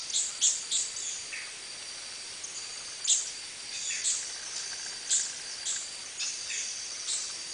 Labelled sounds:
Golden-crowned Warbler (Basileuterus culicivorus)
- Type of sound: song
- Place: Campo Belo do Sul, Santa Catarina, Brazil
- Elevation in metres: 900
- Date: 2012-02-06 09:50